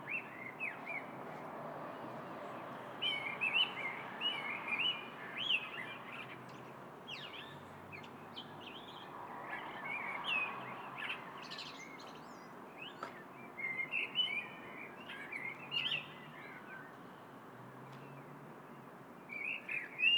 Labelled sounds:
Common Blackbird (Turdus merula)
- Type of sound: song